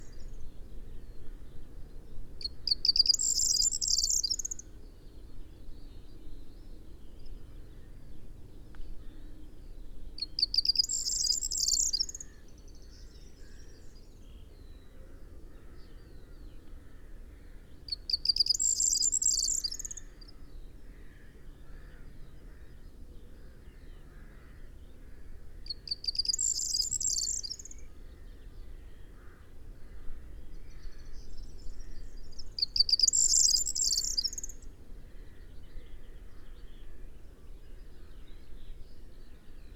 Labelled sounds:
Corn Bunting (Emberiza calandra)
- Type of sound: song
- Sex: male
- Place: Ryedale District (near Helperthorpe), North Yorkshire, England, United Kingdom
- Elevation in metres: 80
- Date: 2013-05-22 06:10